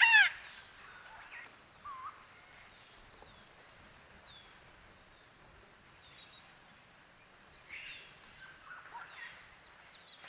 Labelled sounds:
Scaly-breasted Woodpecker (Celeus grammicus)
- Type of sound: call